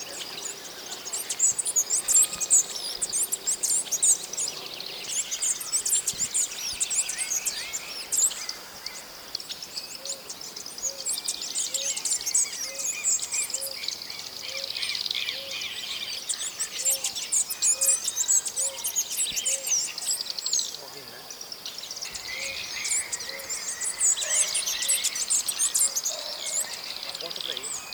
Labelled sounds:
Swallow Tanager (Tersina viridis)
- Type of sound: call, song
- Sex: male
- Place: Campo Mourão, Paraná, Brazil
- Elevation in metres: 650
- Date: 2015-10-20 11:00